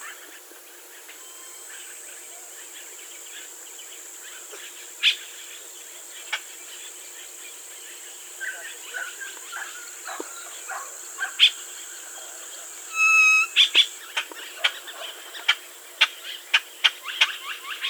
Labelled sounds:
Great-tailed Grackle (Quiscalus mexicanus)